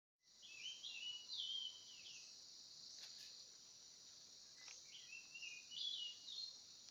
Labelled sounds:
Yellow-wattled Bulbul (Poliolophus urostictus)
- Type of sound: song
- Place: Cabadbaran City, Agusan Del Norte, Caraga, Philippines
- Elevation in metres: 745
- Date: 2017-05-28 15:30
- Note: is it a yellow-wattled bulbul?